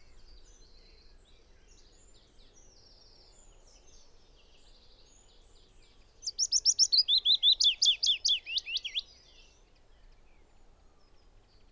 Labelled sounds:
Willow Warbler (Phylloscopus trochilus)
- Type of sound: song